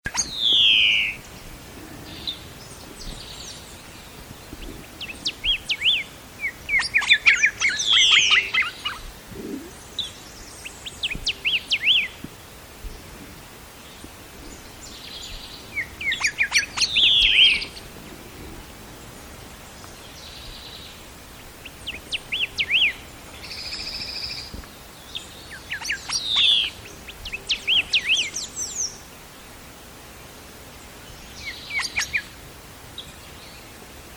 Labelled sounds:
Blue-grey Saltator (Saltator coerulescens)
- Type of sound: call, duet
- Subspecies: coerulescens
- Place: Salta: Quebrada de la Horqueta 3, Argentina
- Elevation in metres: 1100
- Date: 2022-12-18 08:43